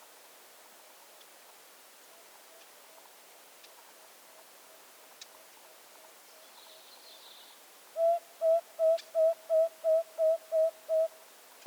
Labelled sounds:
Acacia Pied Barbet (Tricholaema leucomelas)
- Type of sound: song